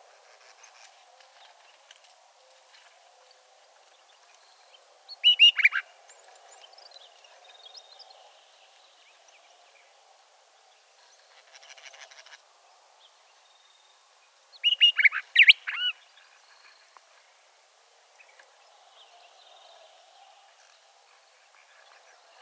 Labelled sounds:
Curve-billed Thrasher (Toxostoma curvirostre)